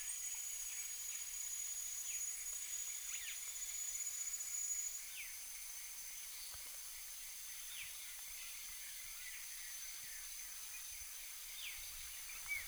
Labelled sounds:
Grauer's Broadbill (Pseudocalyptomena graueri)